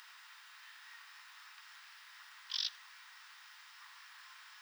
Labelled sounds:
Woodchat Shrike (Lanius senator)
- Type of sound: flight call, nocturnal flight call
- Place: Aljarafe (near Sanlúcar la Mayor), Sevilla, Andalucía, Spain
- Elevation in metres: 140
- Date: 2023-07-05 01:00